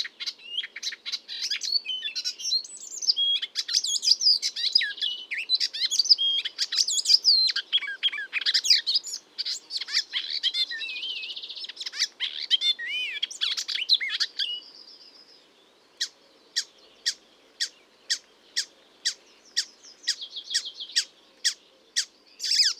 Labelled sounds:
Icterine Warbler (Hippolais icterina)
- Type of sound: song